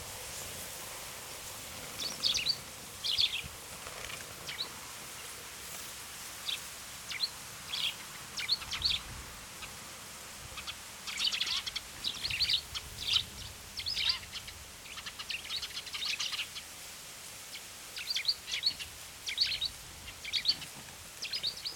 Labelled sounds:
Eurasian Tree Sparrow (Passer montanus)
- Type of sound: call
- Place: Gmina Rydzyna (near Kłoda), leszczyński, Wielkopolskie, Poland
- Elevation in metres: 80
- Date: 2021-11-06 16:39
- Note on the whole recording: Small gravel pit. Birds (at least 10) on roosting in small reed bed. Recorder Zoom H5 + Sennheiser MKE 600. No edit. The same birds as on XC699131